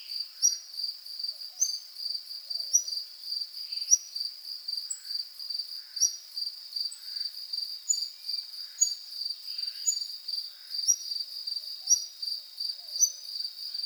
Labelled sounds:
Blue-throated Mountaingem (Lampornis clemenciae)
- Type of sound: song